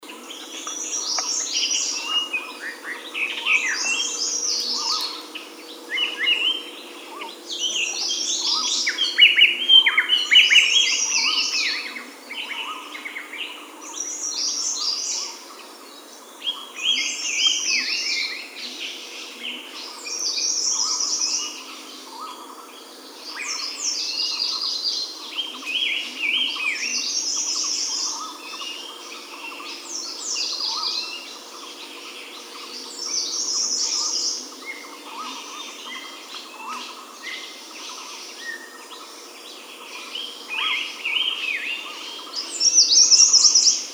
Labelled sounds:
Lesser Racket-tailed Drongo (Dicrurus remifer)
- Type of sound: song
- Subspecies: peracensis
- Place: east of Ho Tuyen Lam Lake, Dalat Plateau, Lam Ha District, Lâm Đồng, Vietnam
- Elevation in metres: 1500
- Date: 2014-03-04 07:44